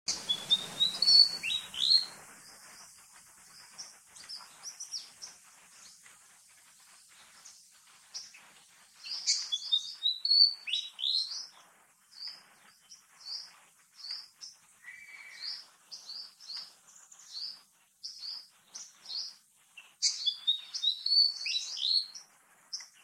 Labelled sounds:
White-throated Fantail (Rhipidura albicollis)
- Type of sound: call
- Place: Mount Abu, Sirohi, Rajasthan, India
- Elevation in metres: 1200
- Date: 2018-01-28 10:47
- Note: White-throated Fantail calling while foraging in tree branches